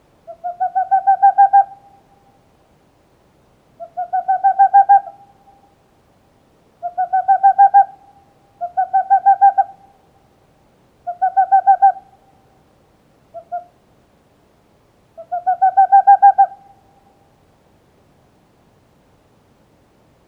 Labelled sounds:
Boreal Owl (Aegolius funereus)
- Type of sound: song